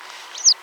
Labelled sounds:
Western Yellow Wagtail (Motacilla flava)
- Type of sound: flight call
- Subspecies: flava
- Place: Tiercé, Maine-et-Loire, Pays de la Loire, France
- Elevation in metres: 20
- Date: 2019-05-25 02:00